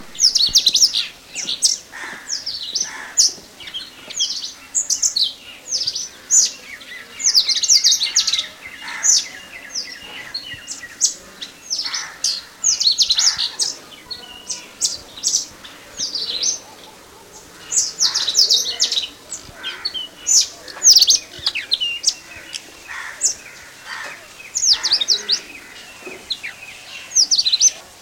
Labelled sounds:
Indian Robin (Copsychus fulicatus)
- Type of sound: song
- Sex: male
- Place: Jatoli Ghana, Bharatpur, Rajasthan, India
- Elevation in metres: 180
- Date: 1986-02-11 11:00
- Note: Two males responding to each other at edge of lawn at Shanti Kutir lodge